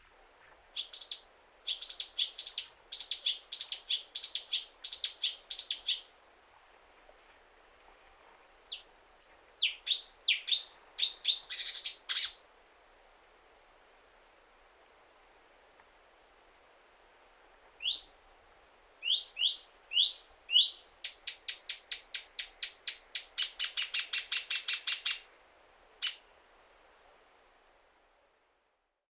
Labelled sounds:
Marsh Warbler (Acrocephalus palustris)
- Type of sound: song